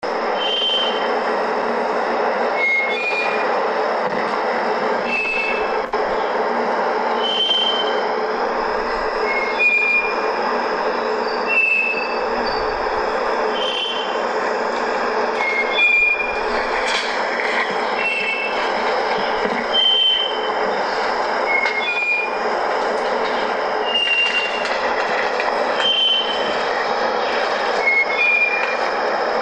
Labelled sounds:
Speckled Nightingale-Thrush (Catharus maculatus)
- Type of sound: song
- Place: Parque Nacional Podocarpus - Sector Río Bombuscaro (Zamora Chinchipe), Ecuador
- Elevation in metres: 1000
- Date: 2006-02-17 08:00
- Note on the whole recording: Across de Bombuscaro River: Altitud about of 1000 msnm. Farms in the Park